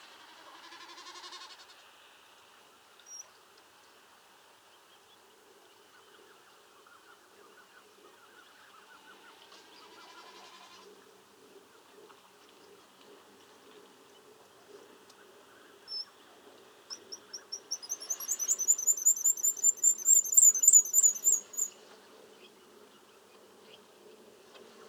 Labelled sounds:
Black Guillemot (Cepphus grylle)